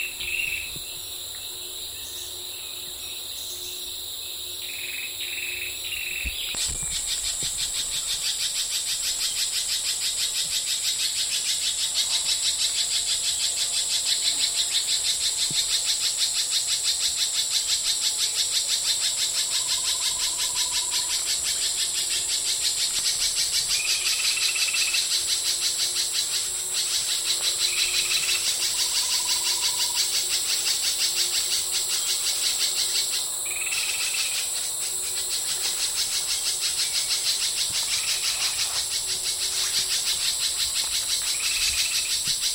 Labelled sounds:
Ashy Tailorbird (Orthotomus ruficeps)
- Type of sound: call
- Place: Menanggol tributary, Lower Kinabatangan River, Sabah, Borneo, Malaysia
- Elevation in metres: 10
- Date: 2013-08-21 08:00